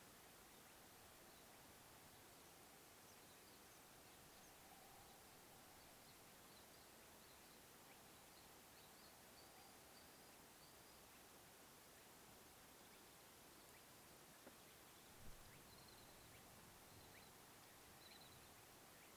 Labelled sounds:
Spotted Crake (Porzana porzana)
- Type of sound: song